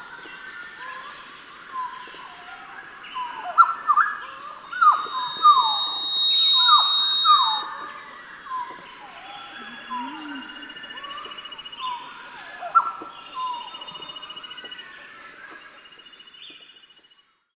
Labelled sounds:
New Guinea Friarbird (Philemon novaeguineae)